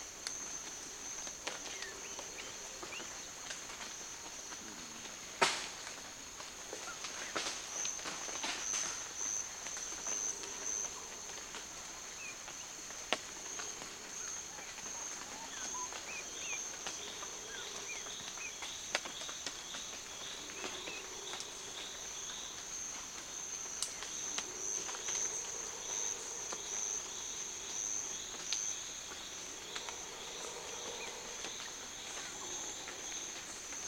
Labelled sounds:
Salvin's Curassow (Mitu salvini)
- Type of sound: call